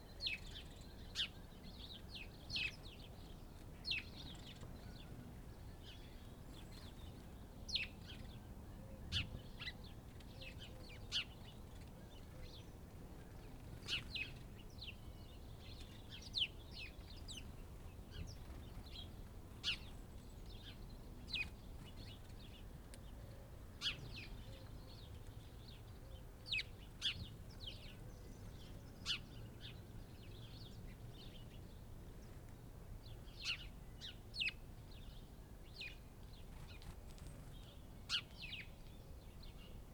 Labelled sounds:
House Sparrow (Passer domesticus)
- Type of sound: call